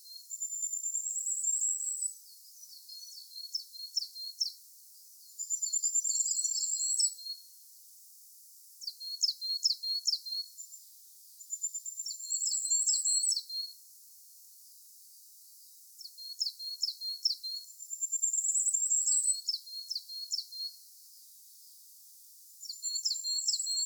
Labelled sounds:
Common Firecrest (Regulus ignicapilla)
- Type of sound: song